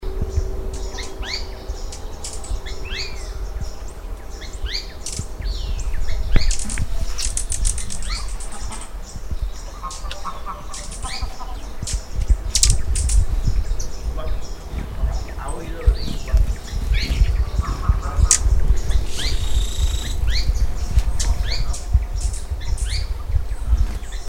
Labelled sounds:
Azara's Spinetail (Synallaxis azarae)
- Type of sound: call
- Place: Soata (Reserva de Aves para Amazilia castaneiventris y Macroagelaius), Colombia
- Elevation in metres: 1800
- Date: 2012-02-09 14:21